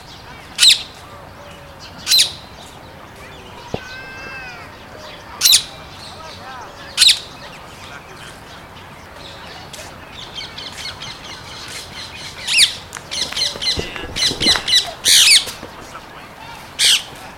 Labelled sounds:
Rose-ringed Parakeet (Psittacula krameri)
- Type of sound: call
- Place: Al Mamzar Beach Park, Dubai, United Arab Emirates
- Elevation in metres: 0
- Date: 2018-12-02 10:00